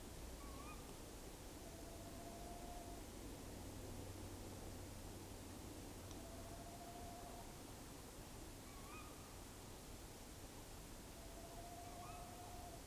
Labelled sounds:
Tawny Owl (Strix aluco)